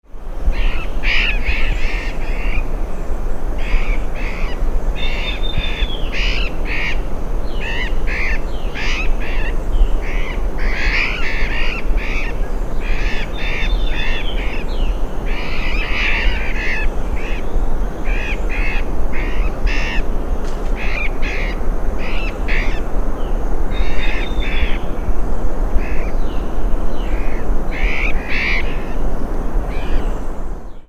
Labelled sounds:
Blue-headed Macaw (Primolius couloni)
- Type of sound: flight call
- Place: Above Cirialo, Cusco, Peru
- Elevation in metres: 1000
- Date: 2009-03-12 10:20
- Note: Flock of about 10